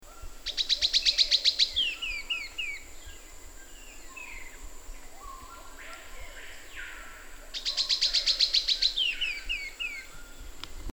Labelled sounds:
Grey Antwren (Myrmotherula menetriesii)
- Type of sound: call
- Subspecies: omissa
- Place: Rebio do Gurupi, Brazil
- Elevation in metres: 280
- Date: 2017-12-06 08:00